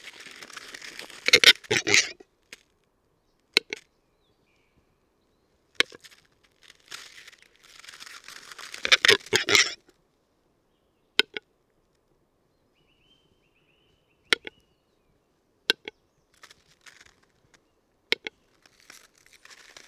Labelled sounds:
Western Capercaillie (Tetrao urogallus)
- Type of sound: song